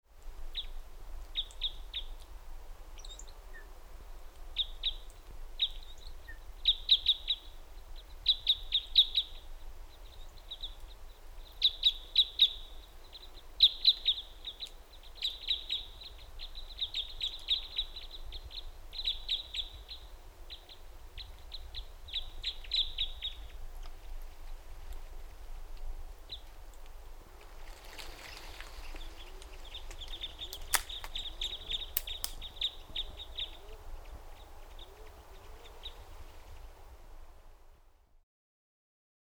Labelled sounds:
Red Crossbill (Loxia curvirostra)
- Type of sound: flight call
- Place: Gmina Iłowo-Osada (near Iłowo-Osada), Działdowo County, Warmian-Masurian Voivodeship, Poland
- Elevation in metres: 160
- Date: 2017-01-24 11:30